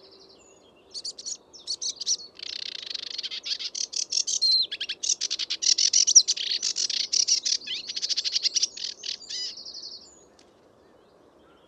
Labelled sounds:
Sedge Warbler (Acrocephalus schoenobaenus)
- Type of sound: song